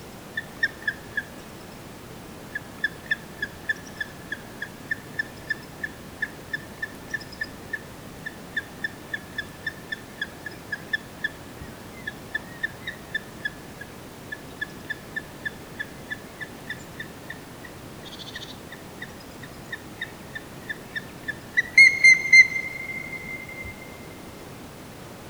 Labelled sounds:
Grey-headed Woodpecker (Picus canus)
- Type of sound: call, song
- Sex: female
- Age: adult
- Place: Kõima, Pärnu City, Pärnu County, Estonia
- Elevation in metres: 30
- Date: 2024-03-30 16:30
- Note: NR, same as same as XC892583 and XC892589 and XC 892586